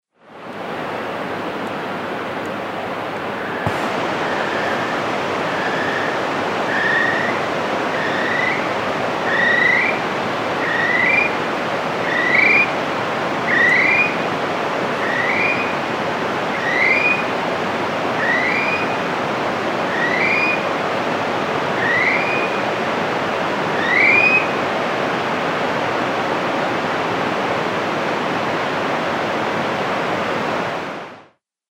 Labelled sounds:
Great Spotted Kiwi (Apteryx haastii)
- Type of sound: song
- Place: Arthur's Pass, Selwyn District, Canterbury, New Zealand
- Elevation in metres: 800
- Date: 2018-11-21 09:00
- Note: Probable male song from across valley. Moonlit night, Nothofagus beech forest. Unseen